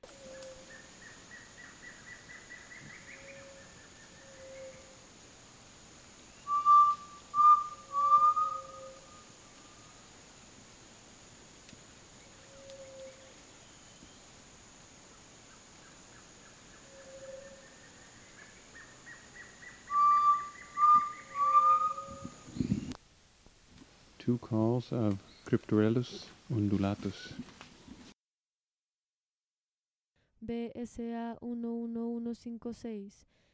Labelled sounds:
Undulated Tinamou (Crypturellus undulatus)
- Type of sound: song
- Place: Meta, Guamal, Hacienda Mozambique, Colombia
- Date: 1994-09-20